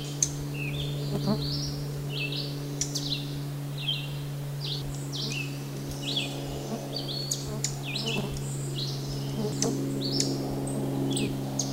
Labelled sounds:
Dark-eyed Junco (Junco hyemalis)
- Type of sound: call